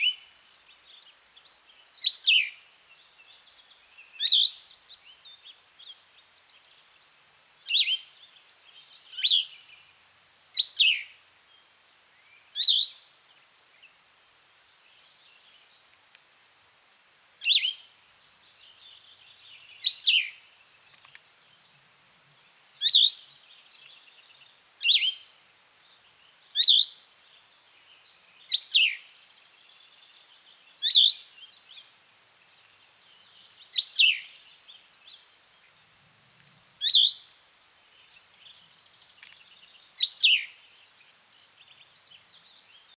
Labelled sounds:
Cassin's Vireo (Vireo cassinii)
- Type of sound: song